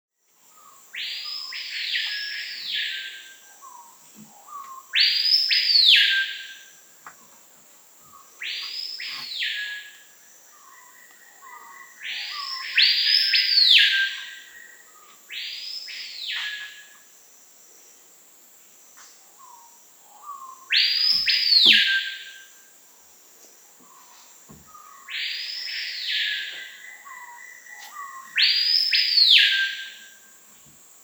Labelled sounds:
Screaming Piha (Lipaugus vociferans)
- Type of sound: song
- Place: Boven Suriname, Sipaliwini, Suriname
- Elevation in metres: 60
- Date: 2020-10-24 09:00